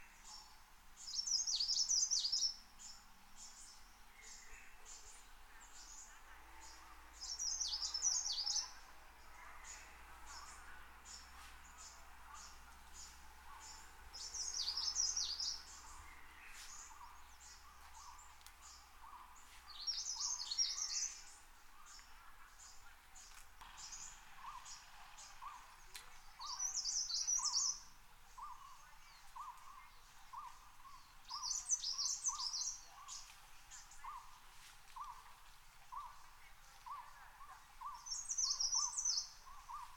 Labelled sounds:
Davison's Leaf Warbler (Phylloscopus intensior)
- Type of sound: song
- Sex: male
- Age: adult
- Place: Doi Inthanon National Park, Thailand
- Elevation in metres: 2600
- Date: 2023-11-10 10:00